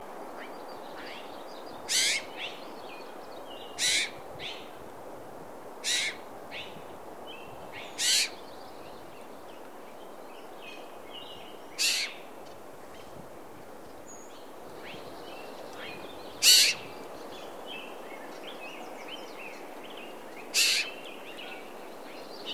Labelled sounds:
Mexican Jay (Aphelocoma wollweberi)
- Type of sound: begging call
- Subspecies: arizonae
- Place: South Fork Road, Portal, Arizona, United States
- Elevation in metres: 1600
- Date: 2013-05-03 8:00
- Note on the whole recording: Nestling begging from the nest. Adults audible in the background, but not close to the nest. Begging call was given steadily and ceaselessly while adult was away